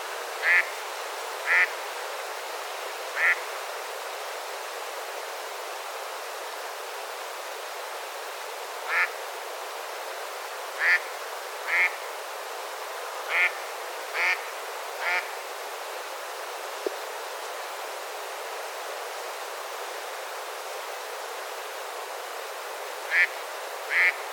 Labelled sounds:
Mallard (Anas platyrhynchos)
- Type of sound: call